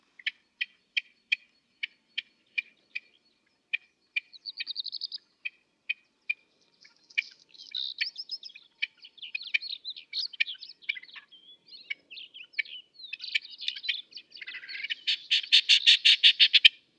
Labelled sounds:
Rock Partridge (Alectoris graeca)
- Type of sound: song, hesitating song
- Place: Arrondissement de Thonon-les-Bains (near Vacheresse), Haute-Savoie, Auvergne-Rhône-Alpes, France
- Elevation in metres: 1700
- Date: 2022-06-06 07:00